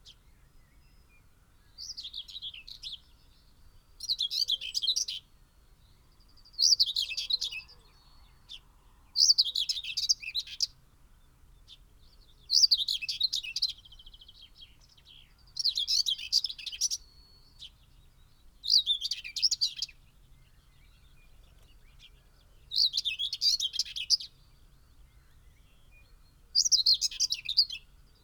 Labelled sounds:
Common Whitethroat (Curruca communis)
- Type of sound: song